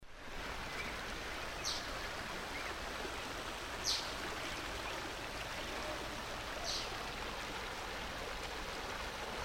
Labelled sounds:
Green Kingfisher (Chloroceryle americana)
- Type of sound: flight call
- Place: Zamorano campus, Río Yeguare, San Antonio de Oriente, Francisco Morazan, Honduras
- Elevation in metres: 750
- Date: 2014-06-01 10:00